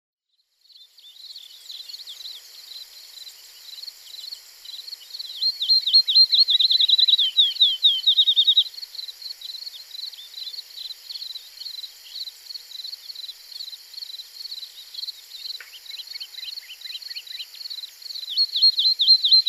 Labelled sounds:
Field Sparrow (Spizella pusilla)
- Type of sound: dawn song
- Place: Lower Moreland (near Huntingdon Valley), Montgomery, Pennsylvania, United States
- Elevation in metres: 40
- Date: 2013-08-10 05:36